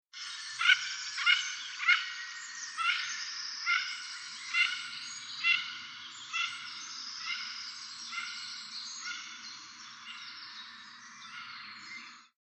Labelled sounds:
Mandarin Duck (Aix galericulata)
- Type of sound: call
- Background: (Achtergrond: Winterkoning)
- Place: Bruinbos, Munte, Oost--Vlaanderen, Belgium
- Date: 2007-04-09 08:50
- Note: Male in flight